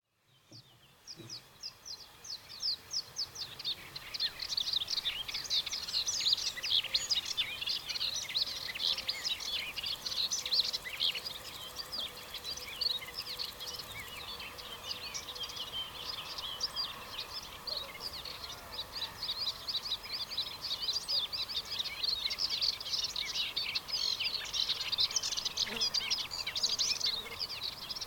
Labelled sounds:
Melodious Warbler (Hippolais polyglotta)
- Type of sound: song
- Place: Sant'Egidio alla Vibrata, TE, Italy
- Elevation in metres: 240
- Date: 2022-05-12 09:00
- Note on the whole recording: Singing from a Blackberry bush